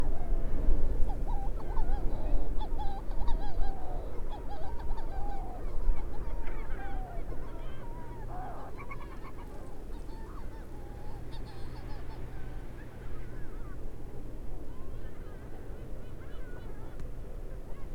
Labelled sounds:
Manx Shearwater (Puffinus puffinus)
- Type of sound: call, song
- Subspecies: puffinus
- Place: Skokholm Island, Pembrokeshire, Wales, United Kingdom
- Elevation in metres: 30
- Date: 2016-05-22 23:41